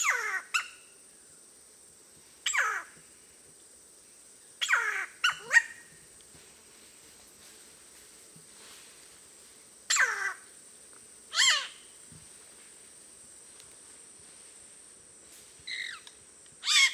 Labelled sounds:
Yellow-rumped Cacique (Cacicus cela)
- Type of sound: imitation, song
- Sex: male
- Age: adult
- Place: San Lorenzo, Loreto, Peru
- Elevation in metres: 160
- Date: 2022-11-05 09:30